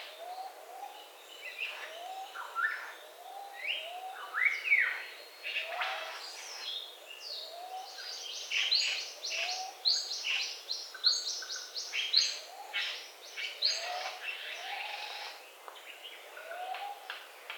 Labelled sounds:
Albert's Lyrebird (Menura alberti)
- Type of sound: song